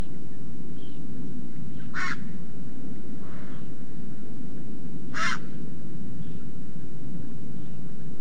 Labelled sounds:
Grey Heron (Ardea cinerea)
- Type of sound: nocturnal flight call
- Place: Carne, Wexford, County Wexford, Ireland
- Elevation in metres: 0
- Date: 2022-07-28 02:00